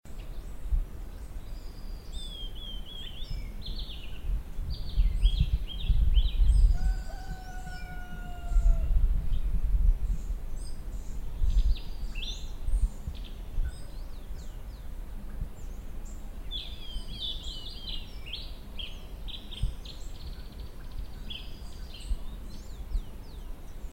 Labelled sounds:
Chestnut-crowned Becard (Pachyramphus castaneus)
- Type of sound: song
- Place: APA Capivari Monos, São Paulo, SP, Brazil
- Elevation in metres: 700
- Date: 2010-09-20 07:00